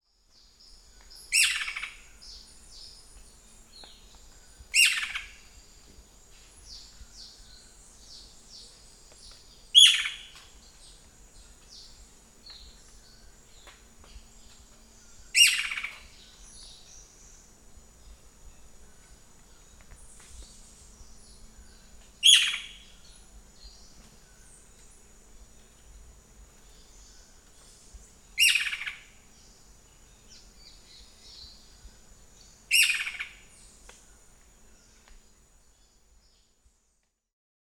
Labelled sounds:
Rufous Piha (Lipaugus unirufus)
- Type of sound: call
- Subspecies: unirufus
- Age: adult
- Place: PN Piedras Blancas (near La Gamba), Puntarenas, Costa Rica
- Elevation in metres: 150
- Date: 2023-07-03 10:47
- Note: Another piha nearby; perhaps this individual is reacting to it